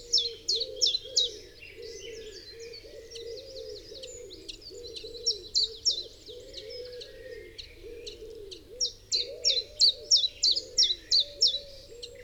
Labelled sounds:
Common Chiffchaff (Phylloscopus collybita)
- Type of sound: song